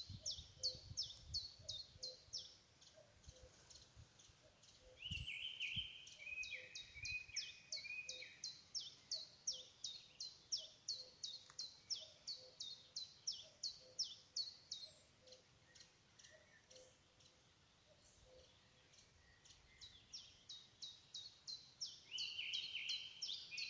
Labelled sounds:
Common Chiffchaff (Phylloscopus collybita)
- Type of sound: song